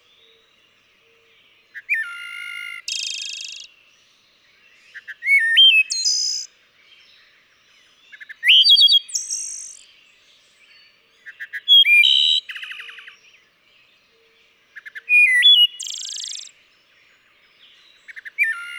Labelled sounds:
Wood Thrush (Hylocichla mustelina)
- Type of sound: dawn song